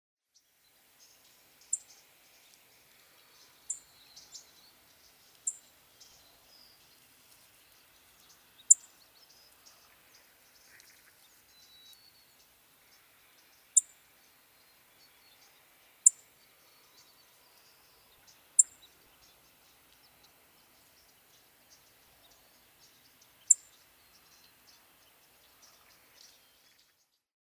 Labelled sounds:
Orange-crowned Warbler (Leiothlypis celata)
- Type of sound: call
- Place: J Street Marina, Chula Vista, San Diego Co, California, United States
- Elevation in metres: 0
- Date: 2018-10-29 08:11